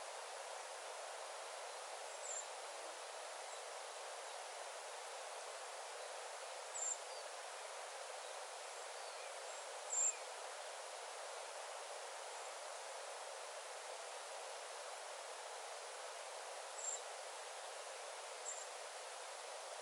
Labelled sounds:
Great Tit (Parus major)